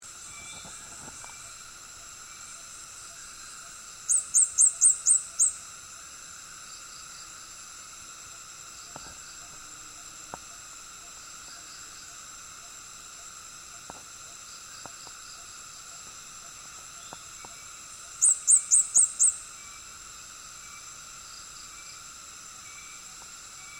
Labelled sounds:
Orange-bellied Flowerpecker (Dicaeum trigonostigma)
- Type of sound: song
- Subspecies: cinereigulare
- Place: Mindanao; Zamboanga, Pasonanca Watershed Reserve, Japa, Philippines
- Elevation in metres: 550
- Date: 2009-12-12
- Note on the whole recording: Previously published on AVoCet as AV10913. Certainty: 100%. ID determined by: not specifically indicated; recordist normally sees birds recorded and indicates if any question. GPS: recordist's estimate